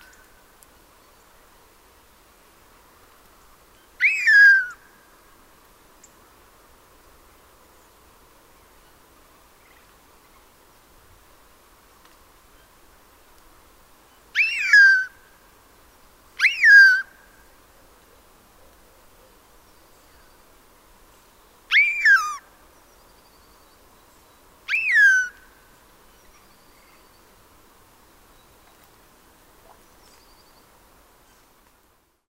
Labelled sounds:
Eurasian Jay (Garrulus glandarius)
- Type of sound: call